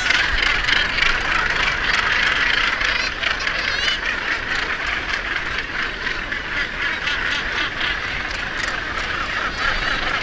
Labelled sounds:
Northern Gannet (Morus bassanus)